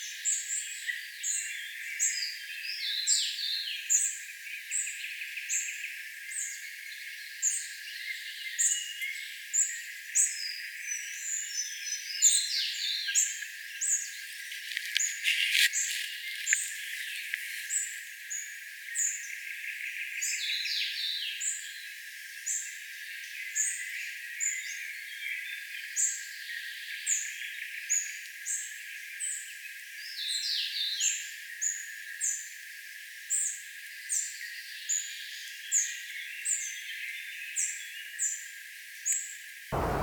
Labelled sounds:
Collared Flycatcher (Ficedula albicollis)